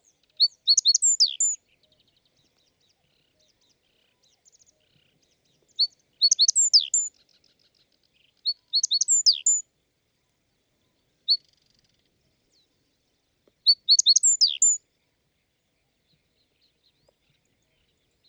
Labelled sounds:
Japanese Reed Bunting (Emberiza yessoensis)
- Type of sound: song